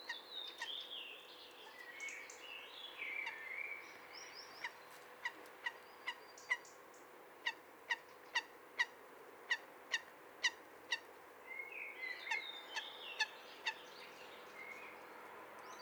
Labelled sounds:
Eurasian Coot (Fulica atra)